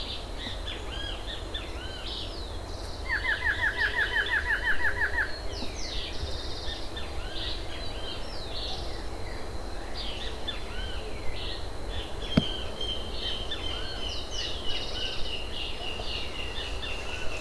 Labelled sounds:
Variable Antshrike (Thamnophilus caerulescens)
- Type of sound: song
- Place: Victoria, Entre Ríos, Argentina
- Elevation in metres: 10
- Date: 2023-11-04 10:55
- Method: in the hand
- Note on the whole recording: No fue visto, pero debido a observaciones anteriores en la zona, supongo que es una hembra. Vocalizando a 2 metros de altura en la parte inferior de un bosque compuesto principalmente de Salix humboltiana y Tessaria integrifolia. It was not seen, but due to previous observations in the area, I assume it is a female. Singing at 2 meters high in the lower part of a forest composed mainly of Salix humboltiana and Tessaria integrifolia